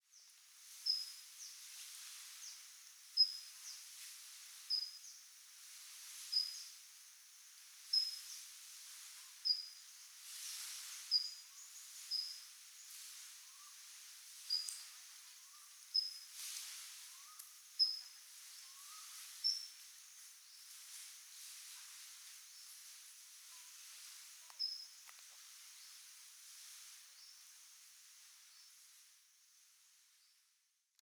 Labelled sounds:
Sakhalin Leaf Warbler (Phylloscopus borealoides)
- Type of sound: call
- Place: Koh Mun Nai, Amphoe Klaeng, Rayong Province, Thailand
- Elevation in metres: 30
- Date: 2022-04-01 17:30